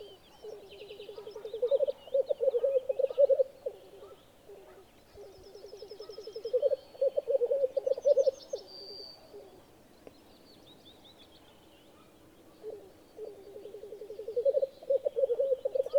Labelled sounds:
Black Grouse (Lyrurus tetrix)
- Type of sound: song